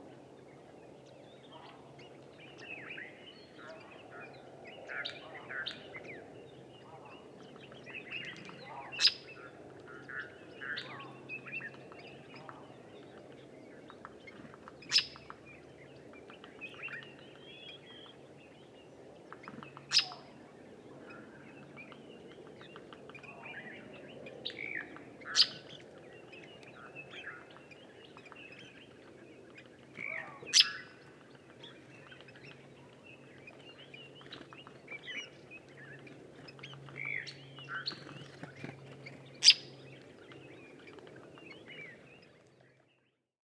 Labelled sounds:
Black-backed Puffback (Dryoscopus cubla)
- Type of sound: call